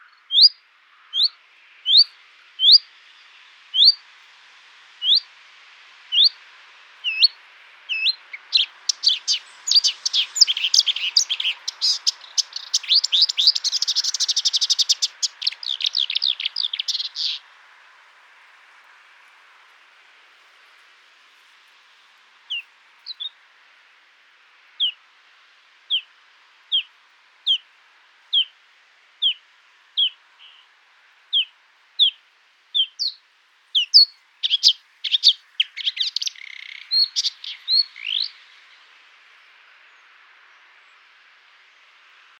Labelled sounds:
Marsh Warbler (Acrocephalus palustris)
- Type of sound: song